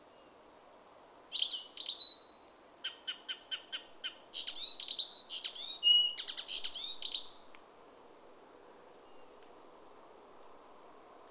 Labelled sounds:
Blyth's Reed Warbler (Acrocephalus dumetorum)